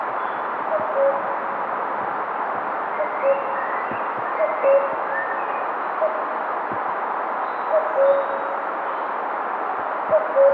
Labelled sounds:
Common Cuckoo (Cuculus canorus)
- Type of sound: song
- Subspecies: canorus
- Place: Mtskheta-Mtianeti, Georgia
- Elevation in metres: 900
- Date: 2019-06-05 19:00